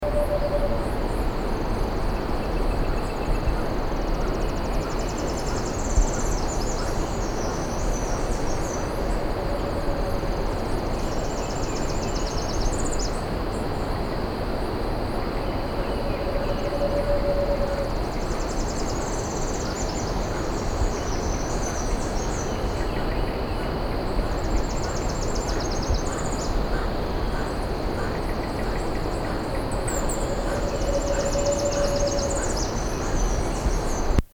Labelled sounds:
Scaled Antpitta (Grallaria guatimalensis)
- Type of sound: song
- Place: Mindo, Pichincha, Ecuador
- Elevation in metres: 1100
- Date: 2005-03-12 17:00